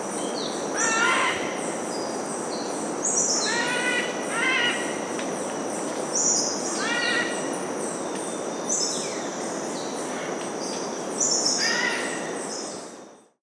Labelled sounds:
Military Macaw (Ara militaris)
- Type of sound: flight call
- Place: Nuevo Mundo, El Jardin de la sierra, Colombia
- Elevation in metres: 1200
- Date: 2021-01-16 10:30